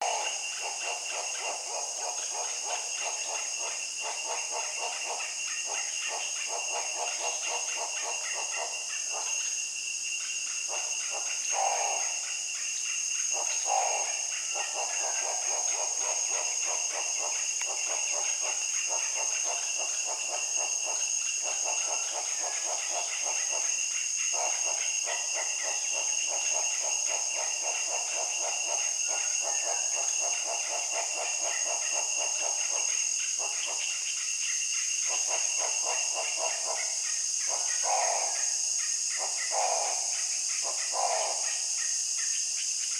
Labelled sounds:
Yellow-billed Turaco (Tauraco macrorhynchus)
- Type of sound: song
- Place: Abrafo Forest, Ghana
- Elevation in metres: 170
- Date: 2022-12-31 16:30